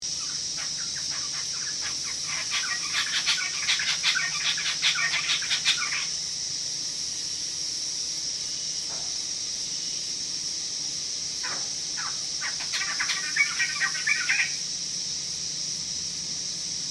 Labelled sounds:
Spangled Drongo (Dicrurus bracteatus)
- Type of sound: song
- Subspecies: bracteatus
- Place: Kobble Creek, SE Qld, Australia
- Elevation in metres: 100
- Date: 2011-01-04 16:00
- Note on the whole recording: Calling outside house